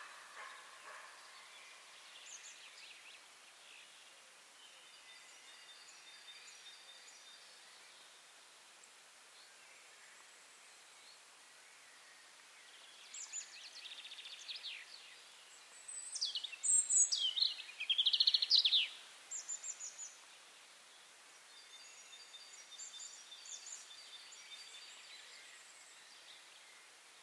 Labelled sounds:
European Robin (Erithacus rubecula)
- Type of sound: song